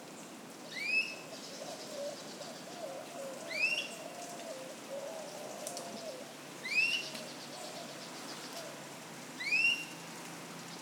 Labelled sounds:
Great Crested Flycatcher (Myiarchus crinitus)
- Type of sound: call
- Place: Santa Cruz-Ostional, Santa Cruz, Provincia de Guanacaste, Costa Rica
- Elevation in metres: 70
- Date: 2018-03-11 16:00